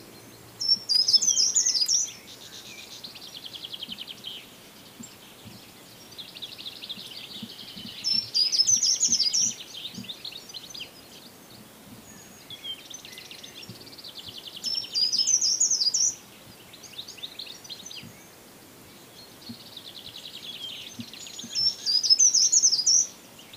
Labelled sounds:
Short-toed Treecreeper (Certhia brachydactyla)
- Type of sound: song
- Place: Tierra de Barros (near Hornachos), Badajoz, Extremadura, Spain
- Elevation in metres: 600
- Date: 2020-05-18 21:30